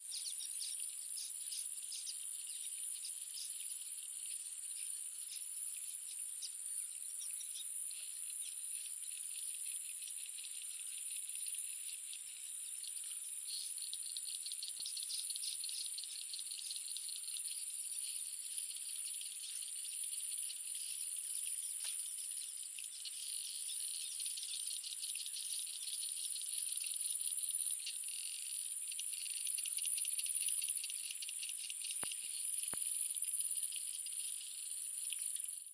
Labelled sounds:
Anambra Waxbill (Estrilda poliopareia)
- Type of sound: call
- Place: Plaine du Sô, Abomey-Calavi, Benin
- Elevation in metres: 0
- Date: 2015-10-31 08:45
- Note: A flock of 15-20 birds calling while feeding in damp grassland on edge of a field, different from XC288075 (same as XC288076). This species, previously thought to be endemic to Nigeria, was discovered here in 2010